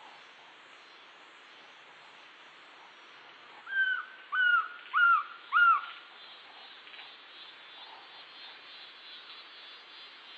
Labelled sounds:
Black-throated Trogon (Trogon rufus)
- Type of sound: song